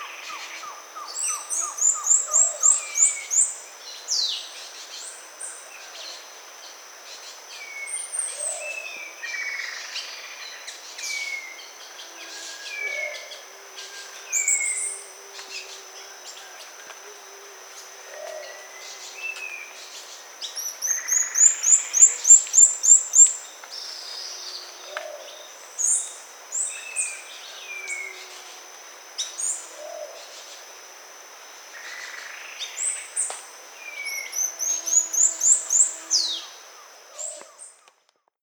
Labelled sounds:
Spectacled Bristle Tyrant (Pogonotriccus orbitalis)